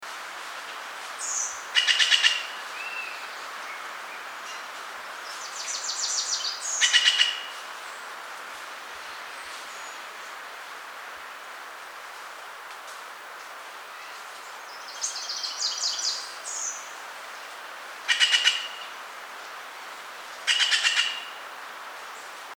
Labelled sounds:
Tufted Jay (Cyanocorax dickeyi)
- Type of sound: call
- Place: Reserva de la Chara Pinta (Tufted Jay Preserve), Sinaloa, Mexico
- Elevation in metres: 2200
- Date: 2015-04-12 11:22